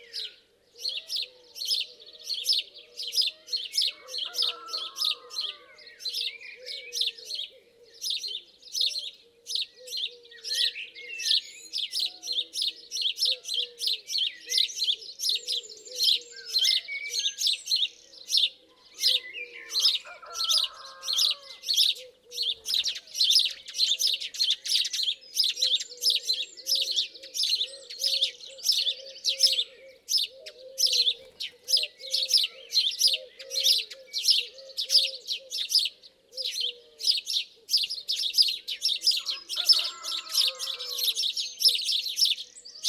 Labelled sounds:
House Sparrow (Passer domesticus)
- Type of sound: call